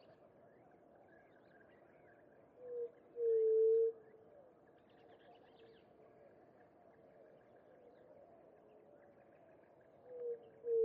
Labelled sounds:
White-tipped Dove (Leptotila verreauxi)
- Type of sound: song